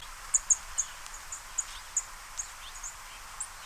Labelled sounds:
Dark-eyed Junco (Junco hyemalis)